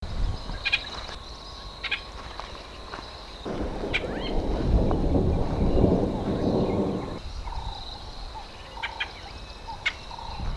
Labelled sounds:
White-fronted Bee-eater (Merops bullockoides)
- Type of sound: call
- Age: adult
- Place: Armika along Vetriver, Wesselsbron, Free State, South Africa
- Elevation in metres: 1300
- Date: 2020-10-20 17:30